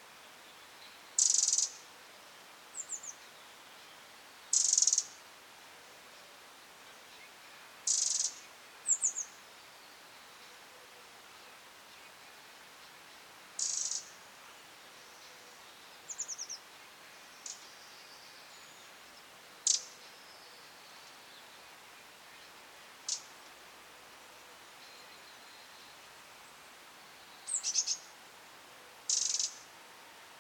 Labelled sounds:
Eurasian Wren (Troglodytes troglodytes)
- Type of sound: call